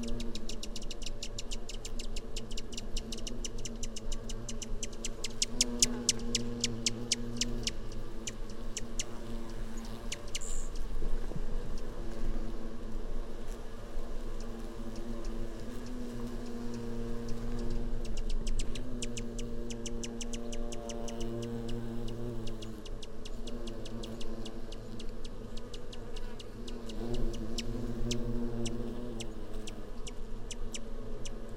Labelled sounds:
Rufous Hummingbird (Selasphorus rufus)